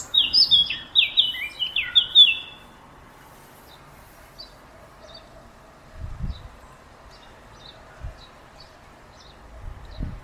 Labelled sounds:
Eurasian Blackcap (Sylvia atricapilla)
- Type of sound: song